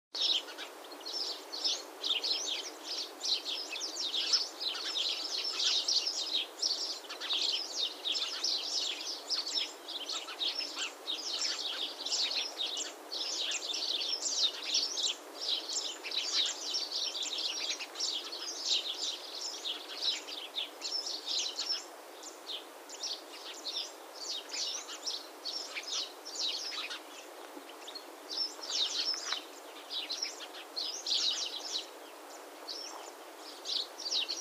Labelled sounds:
Spanish Sparrow (Passer hispaniolensis)
- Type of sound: call
- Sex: female, male
- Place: brazo del este, sevilla, andalucía, Spain
- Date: 2015-03-20
- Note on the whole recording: A breeding group. Rice plantations mixed with aerials and natural vegetation. Una colonia de cría. Una zona donde se planta arroz mezclada con canales inundados con algo de vegetación natural y zonas valdías